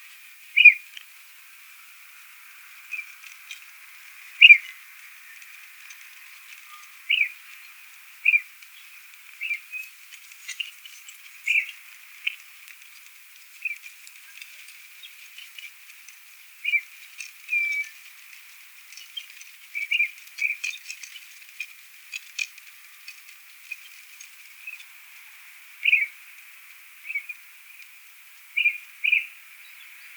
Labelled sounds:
Blue-cheeked Bee-eater (Merops persicus)
- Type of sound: call